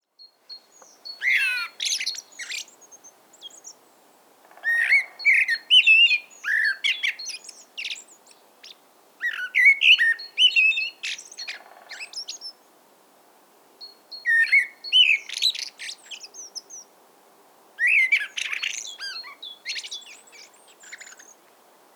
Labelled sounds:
Common Blackbird (Turdus merula)
- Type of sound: call, song
- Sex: male
- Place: Östersundom, Helsinki, Uusimaa, Finland
- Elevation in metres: 0
- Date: 2021-03-27 08:40
- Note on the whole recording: Blackbird and spring!